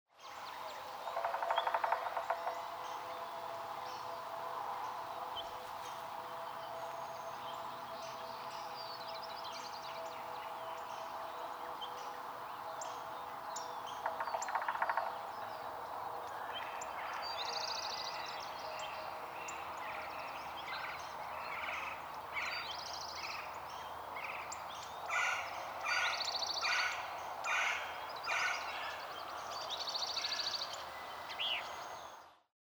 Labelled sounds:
Gila Woodpecker (Melanerpes uropygialis)
- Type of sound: call, drumming
- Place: by bridge on Bridge Road, Tubac, Arizona, United States
- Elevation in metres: 950
- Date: 2012-03-27 09:19